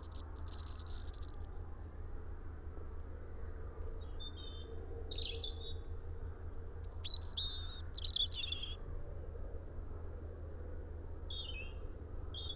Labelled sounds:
European Robin (Erithacus rubecula)
- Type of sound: song